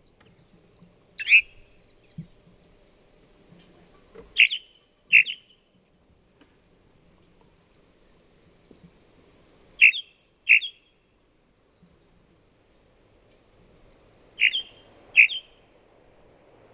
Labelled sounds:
Ring Ouzel (Turdus torquatus)
- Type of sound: song